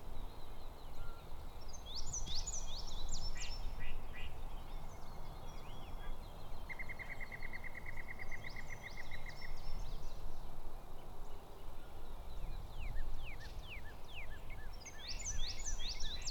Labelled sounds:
Indigo Bunting (Passerina cyanea)
- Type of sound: song